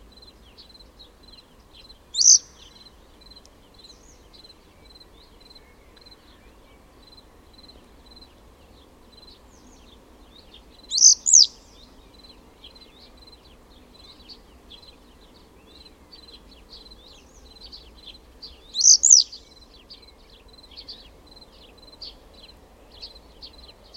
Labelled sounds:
Western Yellow Wagtail (Motacilla flava)
- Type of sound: song